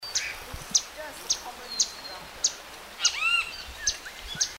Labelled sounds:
Chestnut-sided Warbler (Setophaga pensylvanica)
- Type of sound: call
- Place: La Ensenada, Costa Rica
- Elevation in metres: 10
- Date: 2014-01-16 10:00